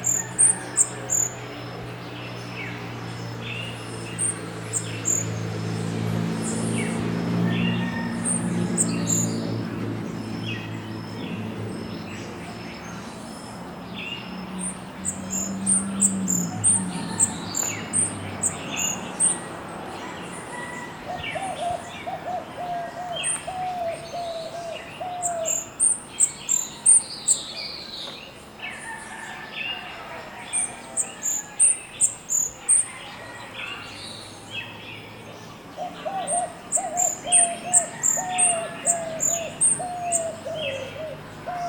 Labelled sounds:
Puerto Rican Spindalis (Spindalis portoricensis)
- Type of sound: song